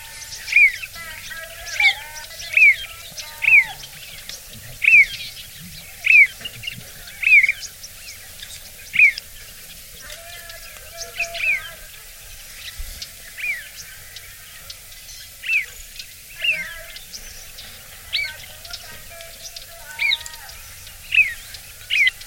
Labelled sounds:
Grey Hypocolius (Hypocolius ampelinus)
- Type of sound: call
- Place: Bhuj, Kutch, Gujarat, India
- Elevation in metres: 110
- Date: 2016-01-20 08:00